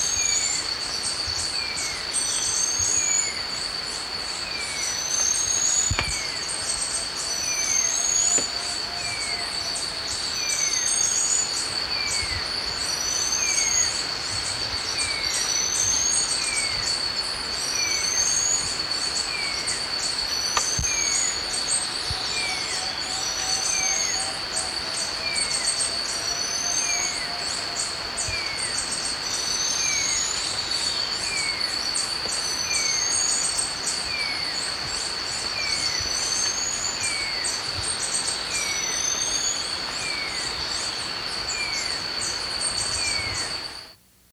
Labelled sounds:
Black-streaked Puffbird (Malacoptila fulvogularis)
- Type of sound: song